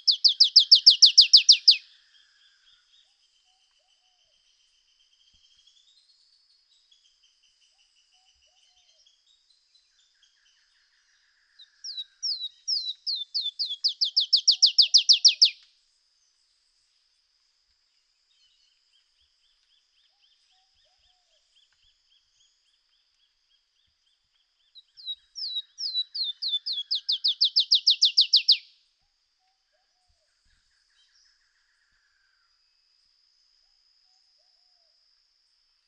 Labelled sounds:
Buff-rumped Warbler (Myiothlypis fulvicauda)
- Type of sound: song